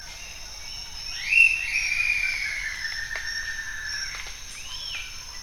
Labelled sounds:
Curve-billed Scythebill (Campylorhamphus procurvoides)
- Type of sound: song
- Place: Rio Cristalino Jungle Lodge, Mato Grosso, Brazil
- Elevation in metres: 200
- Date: 2005-07-22 07:45
- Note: ID certainty 100%. (Archiv. tape 372 side B track 48 seq. B)